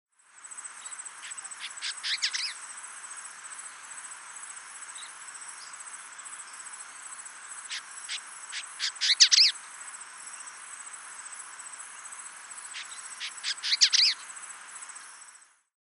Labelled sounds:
Village Indigobird (Vidua chalybeata)
- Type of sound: song
- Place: Gibe gorge area, Ethiopia
- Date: 2015-12-19 17:00